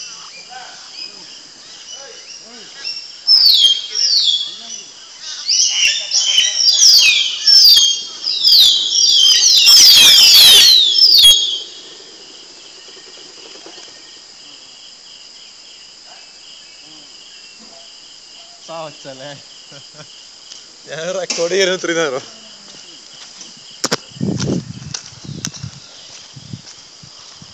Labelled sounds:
Southern Hill Myna (Gracula indica)
- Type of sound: call